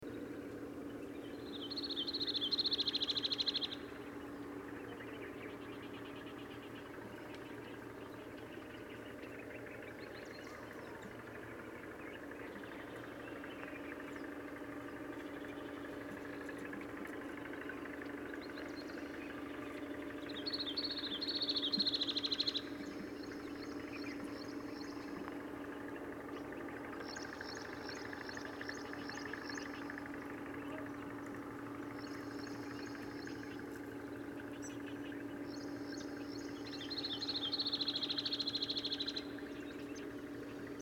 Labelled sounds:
Shining Sunbird (Cinnyris habessinicus)
- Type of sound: trills
- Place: Ain Hamran, Oman
- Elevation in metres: 50
- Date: 2010-01-31 10:00